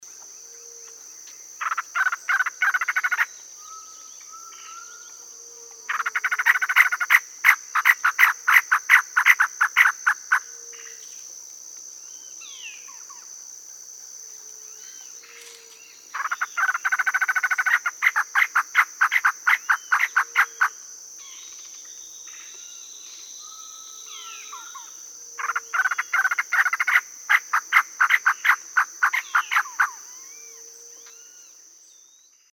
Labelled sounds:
Bananal Antbird (Cercomacra ferdinandi)
- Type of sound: duet, song
- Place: Brazil Caseara, TO, Brazil
- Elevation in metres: 170
- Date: 2002-01-25 06:44